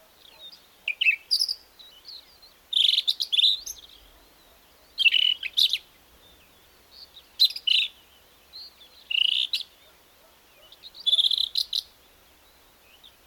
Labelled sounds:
Rufous-tailed Scrub Robin (Cercotrichas galactotes)
- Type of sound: song